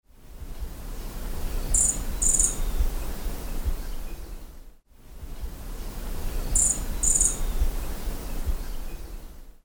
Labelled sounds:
Sapphire-vented Puffleg (Eriocnemis luciani)
- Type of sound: call
- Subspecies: luciani
- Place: Esmeraldas: Cayapachupa, Cordillera de Toisán, Cotacachi-Cayapas Ecological Reserve, Ecuador
- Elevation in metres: 3200